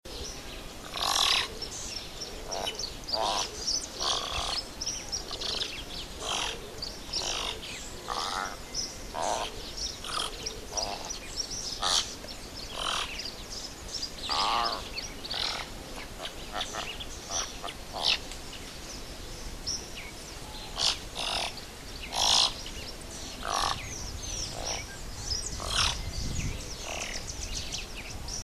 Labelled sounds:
Thick-billed Raven (Corvus crassirostris)
- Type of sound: call
- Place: Addis Ababa, Ethiopia
- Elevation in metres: 2340
- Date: 2009-12-20